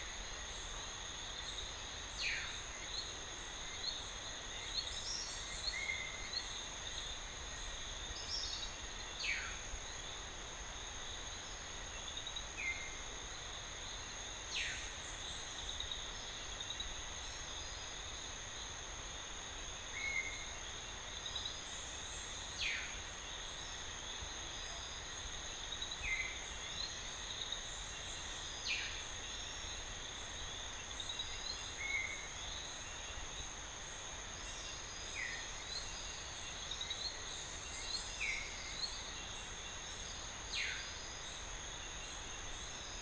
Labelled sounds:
Scaly-breasted Thrasher (Allenia fusca)
- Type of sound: song